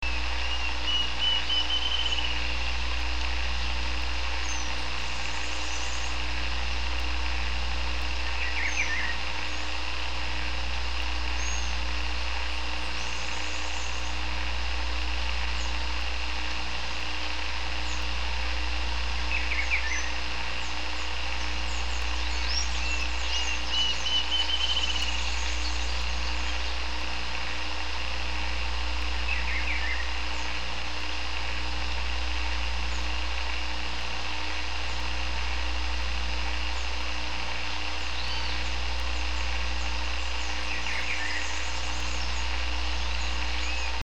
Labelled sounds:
Rufous-tailed Jacamar (Galbula ruficauda)
- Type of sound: song
- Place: Praia do Gamela, Sirinhaém, Pernambuco, Brazil
- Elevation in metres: 0
- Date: 2006-10-16 7:45